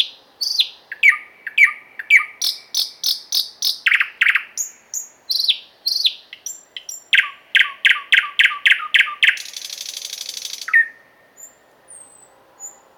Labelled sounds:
Thrush Nightingale (Luscinia luscinia)
- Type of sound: song